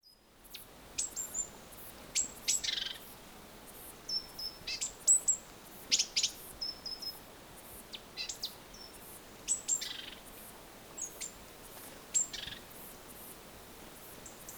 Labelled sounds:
Great Tit (Parus major)
- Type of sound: alarm call
- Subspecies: major
- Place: Amarens, Tarn, Occitanie, France
- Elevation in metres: 200
- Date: 2016-10-09 15:05
- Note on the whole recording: With some mimicry of Marsh Tit (Poecile palustris). Also Ephippiger diurnus bushcricket in the background